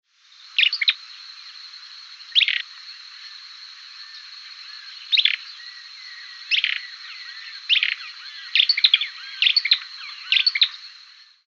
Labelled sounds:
Tawny-crowned Pygmy Tyrant (Euscarthmus meloryphus)
- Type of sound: song
- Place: Otamendi, Campana, Buenos Aires, Argentina
- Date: 2001-11-20